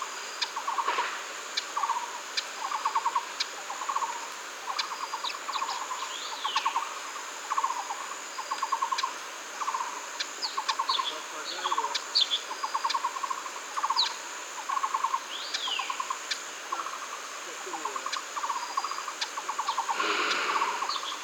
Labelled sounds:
Russet Sparrow (Passer cinnamomeus)
- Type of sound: call